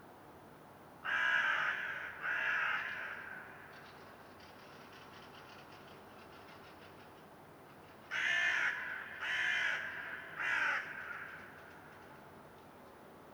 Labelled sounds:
Hooded Crow (Corvus cornix)
- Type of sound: call
- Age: adult
- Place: U Joli. Nowacki W. (near Poznań), Poznań, Wielkopolskie, Poland
- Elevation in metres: 80
- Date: 2023-05-19 04:00